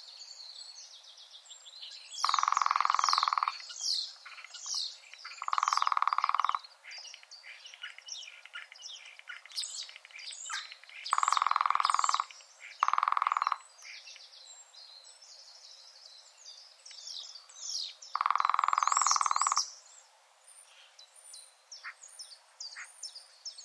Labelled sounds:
Lesser Spotted Woodpecker (Dryobates minor)
- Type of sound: drumming